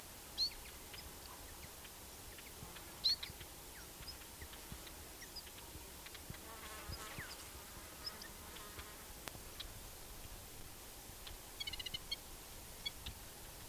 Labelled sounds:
Citril Finch (Carduelis citrinella)
- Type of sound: call
- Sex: male
- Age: adult
- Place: Visperterminen, Visp, Wallis, Switzerland
- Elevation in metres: 2400
- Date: 2020-07-28 09:20